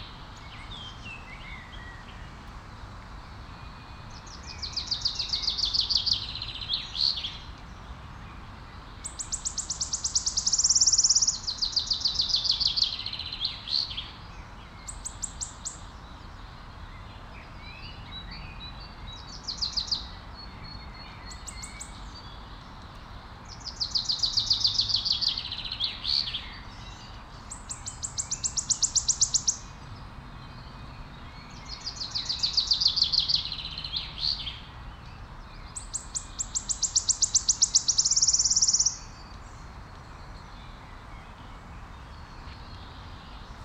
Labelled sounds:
Wood Warbler (Phylloscopus sibilatrix)